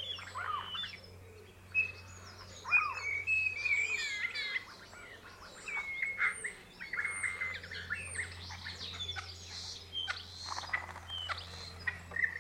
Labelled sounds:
Common Starling (Sturnus vulgaris)
- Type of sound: song